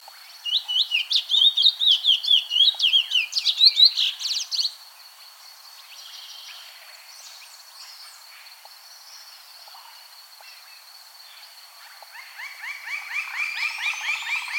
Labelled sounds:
Chestnut-bellied Seed Finch (Sporophila angolensis)
- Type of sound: song
- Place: Napo: V.Sumaco: 1 km S "Wild Sumaco Lodge", Ecuador
- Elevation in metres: 1500
- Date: 2017-10-20 07:00